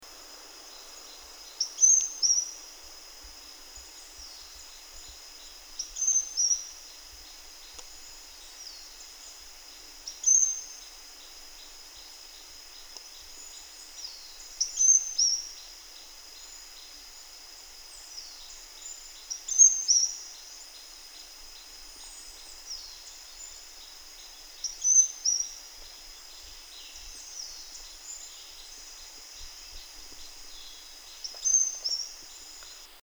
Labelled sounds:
White-winged Tanager (Piranga leucoptera)
- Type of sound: song
- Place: Upper escalera, Bolivar, Venezuela
- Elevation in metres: 1300
- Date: 2017-02-01 10:00